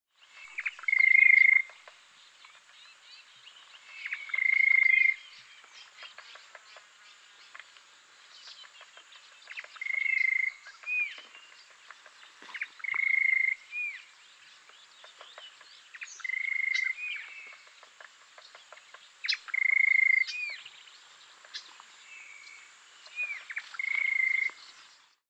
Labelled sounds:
Brubru (Nilaus afer)
- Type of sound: song
- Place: Bushberg Guestfarm, Namibia
- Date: 2016-11-13 8:00